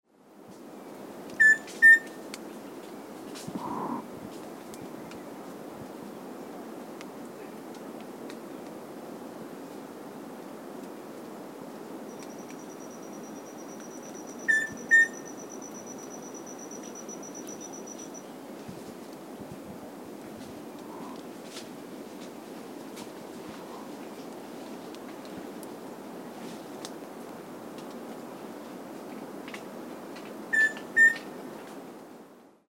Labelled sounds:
Rufous-breasted Antthrush (Formicarius rufipectus)
- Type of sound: song
- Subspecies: thoracicus
- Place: Comunidad Napurak, Yacuambi, Zamora Chinchipe, Ecuador
- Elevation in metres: 1370
- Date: 2014-06-25 10:00